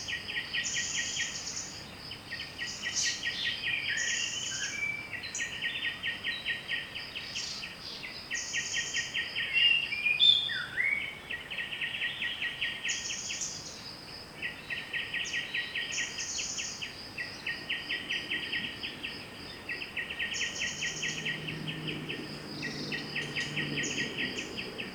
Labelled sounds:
Pin-striped Tit-Babbler (Mixornis gularis)
- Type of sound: song